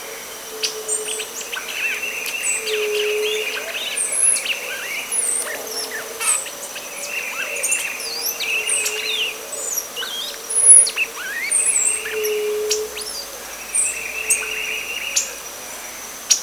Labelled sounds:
Black-goggled Tanager (Trichothraupis melanops)